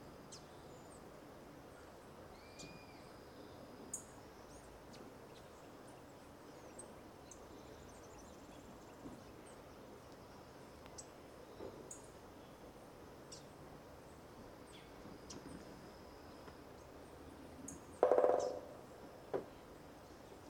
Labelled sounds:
Guayaquil Woodpecker (Campephilus gayaquilensis)
- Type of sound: drumming